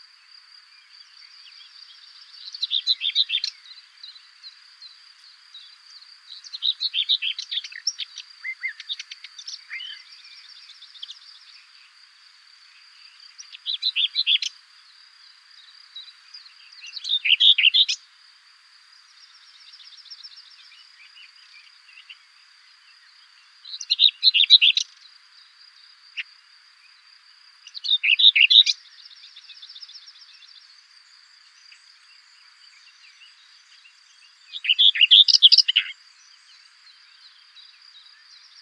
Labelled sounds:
Common Whitethroat (Curruca communis)